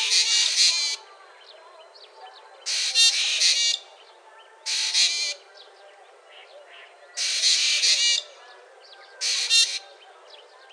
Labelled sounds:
Black Drongo (Dicrurus macrocercus)
- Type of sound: call